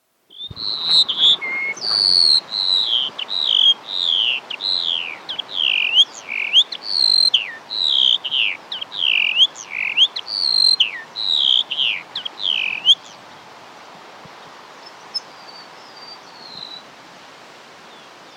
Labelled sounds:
Golden-bellied Gerygone (Gerygone sulphurea)
- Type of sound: song
- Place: Kelimutu, Kabupaten Ende, Nusa Tenggara Timur, Indonesia
- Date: 1998-08-25